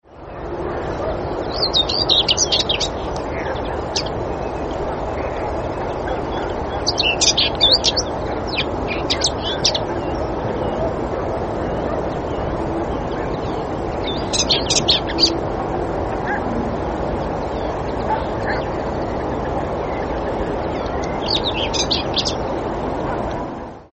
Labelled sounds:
Common Whitethroat (Curruca communis)
- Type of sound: song
- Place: Walthamstow Marshes SSSI, United Kingdom
- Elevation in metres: 10
- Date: 2021-04-11 08:32